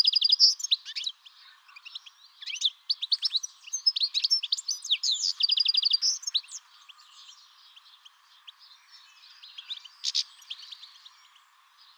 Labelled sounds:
European Goldfinch (Carduelis carduelis)